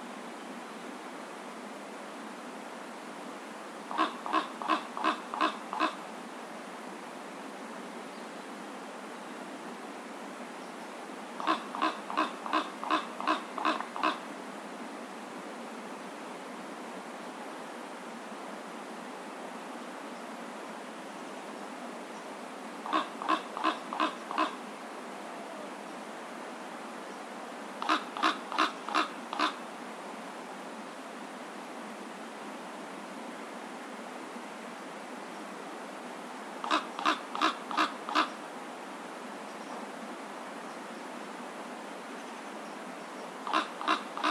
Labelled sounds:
Northern Raven (Corvus corax)